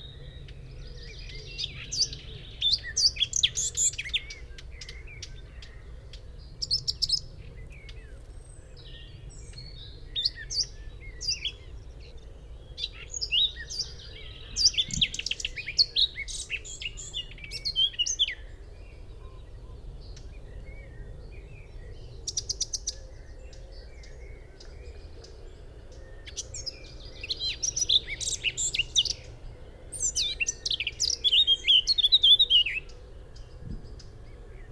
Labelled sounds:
Eurasian Blackcap (Sylvia atricapilla)
- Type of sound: song